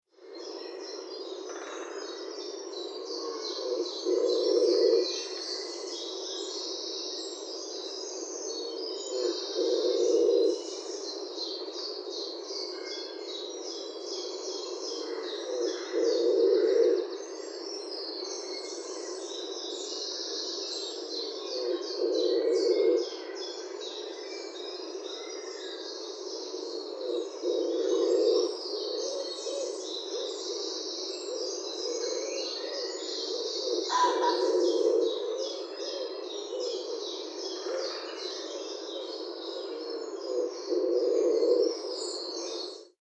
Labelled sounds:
Common Wood Pigeon (Columba palumbus)
- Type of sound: call
- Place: Zwinbosjes, Knokke-Heist, West-Vlaanderen, Belgium
- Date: 2007-05-25 05:55